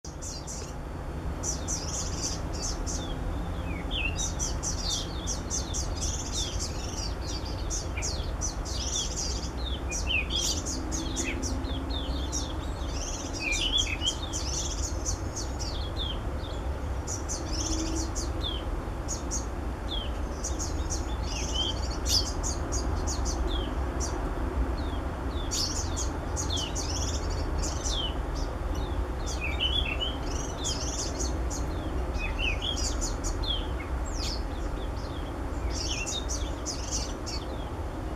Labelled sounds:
Cape White-eye (Zosterops virens)
- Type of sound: call
- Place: Lakeside, Cape Town, Western Cape, South Africa
- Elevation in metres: 10
- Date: 2015-05-04 10:02